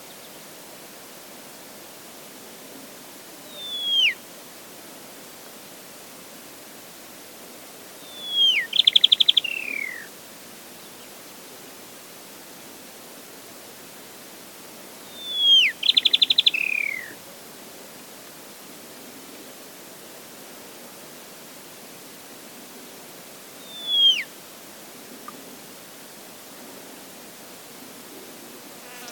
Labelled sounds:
African Rock Pipit (Anthus crenatus)
- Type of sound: song